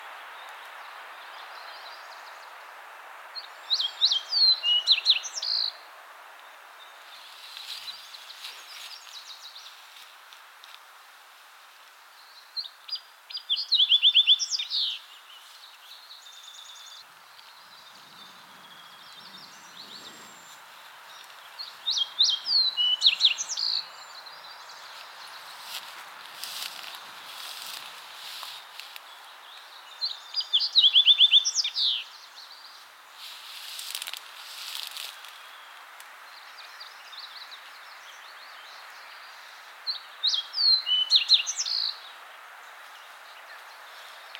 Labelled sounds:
Slate-colored Fox Sparrow (Passerella schistacea)
- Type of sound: song
- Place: Colorado (near Hayden), Routt County, Colorado, United States
- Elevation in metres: 2000
- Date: 2017-06-04 13:33
- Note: In this recording, a Fox Sparrow regularly alternates between two song types. Hear the individual song types at XC374023 and XC374024